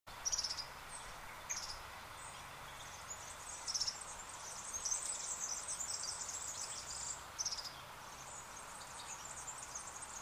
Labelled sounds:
European Serin (Serinus serinus)
- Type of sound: call, song
- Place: universidad pablo olavide, sevilla, andalucía, Spain
- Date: 2015-10-30